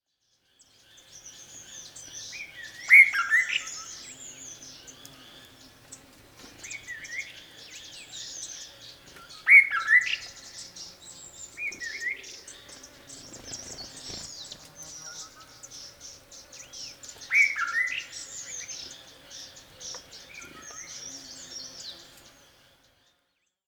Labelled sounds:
Streak-breasted Scimitar Babbler (Pomatorhinus ruficollis)
- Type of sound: song
- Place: Sindhupalchok (near Helambu), Bagmati, Central Region, Nepal
- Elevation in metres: 3500
- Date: 2013-03-25 09:00